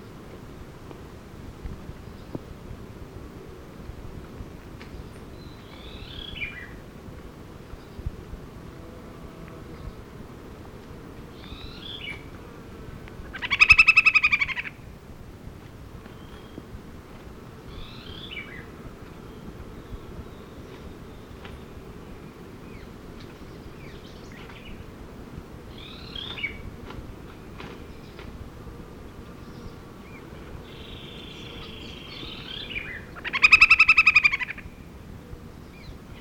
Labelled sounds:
Hook-billed Kite (Chondrohierax uncinatus)
- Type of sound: call